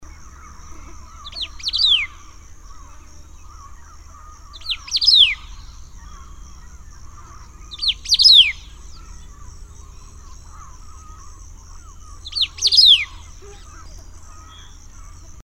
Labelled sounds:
Black-throated Saltator (Saltatricula atricollis)
- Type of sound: song
- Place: Barreira do Campo, PA, Brazil
- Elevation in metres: 170
- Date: 2002-01-27 07:53
- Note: perched on a bush in cerrado